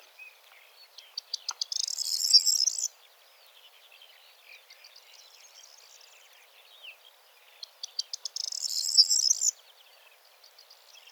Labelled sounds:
Corn Bunting (Emberiza calandra)
- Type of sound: song
- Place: Brandenburg (near Märkisch Luch), Brandenburg, Germany
- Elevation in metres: 30
- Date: 2017-04-09 18:00